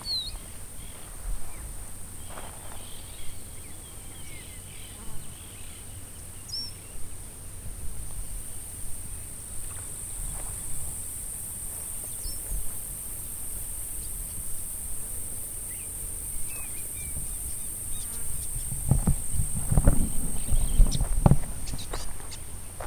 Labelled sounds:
Ibera Seedeater (Sporophila digiacomoi)
- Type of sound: call